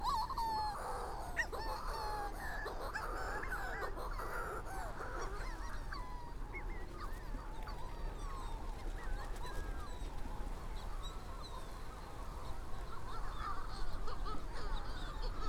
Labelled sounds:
Manx Shearwater (Puffinus puffinus)
- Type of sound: call
- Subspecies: puffinus
- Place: Marloes and St. Brides, Pembrokeshire, Wales, United Kingdom
- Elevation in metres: 30
- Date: 2016-05-20 23:28
- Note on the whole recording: Manx shearwater calls ... not filtered ... parabolic ... background noise ... wind and rain